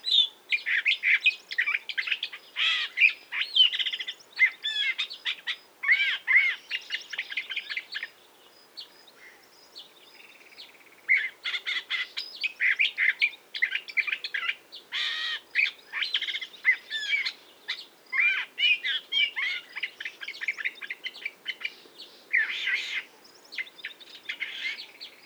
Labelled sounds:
Crissal Thrasher (Toxostoma crissale)
- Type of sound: song